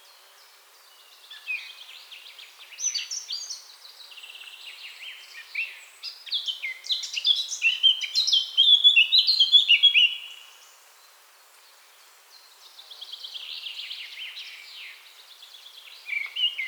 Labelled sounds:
Eurasian Blackcap (Sylvia atricapilla)
- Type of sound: song